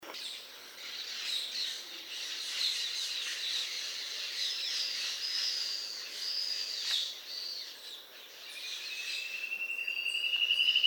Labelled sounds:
Spot-backed Antshrike (Hypoedaleus guttatus)
- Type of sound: song
- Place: Ubatuba, SP. Folha Seca, Brazil
- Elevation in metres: 10
- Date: 2007-04-01 07:51